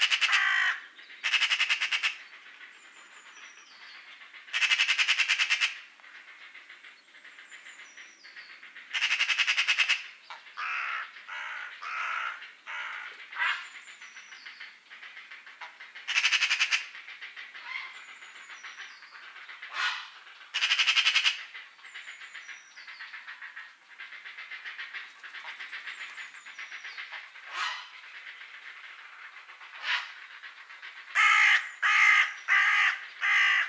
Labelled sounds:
Eurasian Magpie (Pica pica)
- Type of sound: alarm call